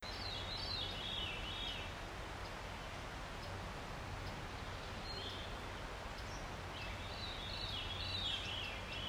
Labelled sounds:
Veery (Catharus fuscescens)
- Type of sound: song
- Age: adult
- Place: Tyler State Park, United States
- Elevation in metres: 30
- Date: 2019-07-05 12:41
- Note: Nesting in park